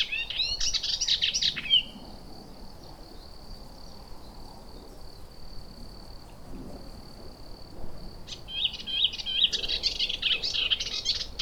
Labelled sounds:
Melodious Warbler (Hippolais polyglotta)
- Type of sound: song